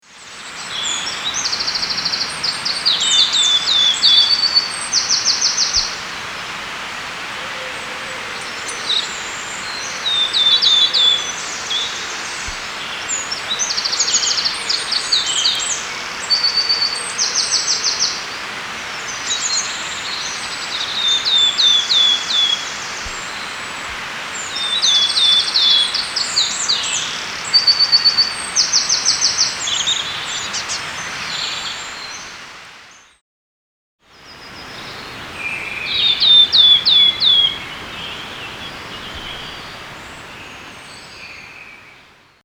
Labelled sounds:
Wood Warbler (Phylloscopus sibilatrix)
- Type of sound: song
- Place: Yarner Wood, Dartmoor, Devon, United Kingdom
- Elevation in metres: 115
- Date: 2012-04-22